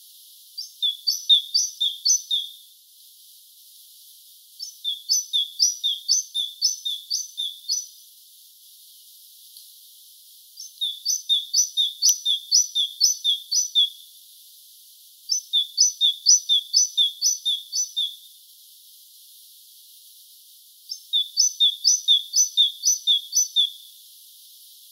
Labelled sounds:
Great Tit (Parus major)
- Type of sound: song
- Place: Montardon, Pyrénées-Atlantiques, Aquitaine, France
- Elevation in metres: 200
- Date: 2024-01-03 16:30